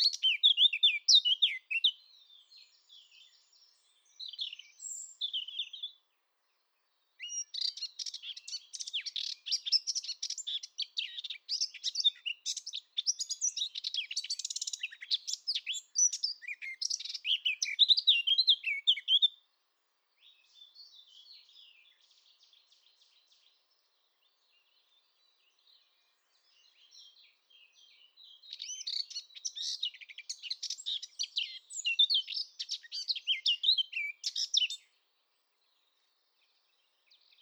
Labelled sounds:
Eurasian Blackcap (Sylvia atricapilla)
- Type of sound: song